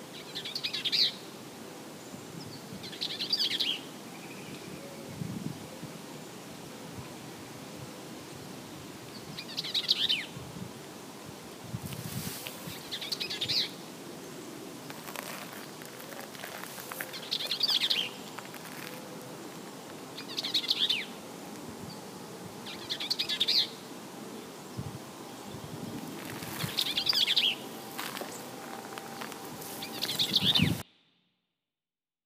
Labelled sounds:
Bell's Vireo (Vireo bellii)
- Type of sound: song